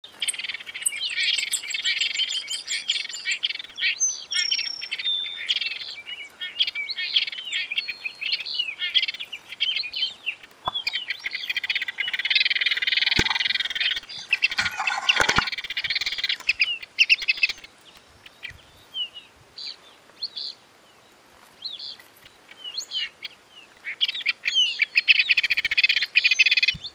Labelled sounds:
Sharp-tailed Grass Tyrant (Culicivora caudacuta)
- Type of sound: alarm call, song
- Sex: female, male
- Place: Cristalina, Goiás, Brazil
- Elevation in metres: 1200
- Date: 2018-10-17 8:59